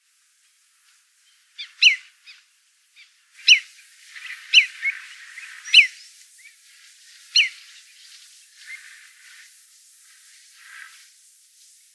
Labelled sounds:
Marsh Sandpiper (Tringa stagnatilis)
- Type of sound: call, call from the ground
- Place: Hyères, Var, Provence-Alpes-Côte d'Azur, France
- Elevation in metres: 0
- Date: 2017-04-27 18:30